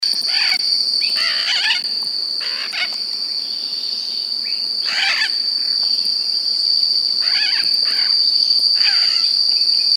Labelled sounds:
Golden-collared Macaw (Primolius auricollis)
- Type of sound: call
- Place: Jujuy: trail to Reserva Arrayo Pantanoso, 6.4 km NW El Bananal, Argentina
- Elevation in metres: 665
- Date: 2020-01-18 07:27
- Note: 7 birds in flight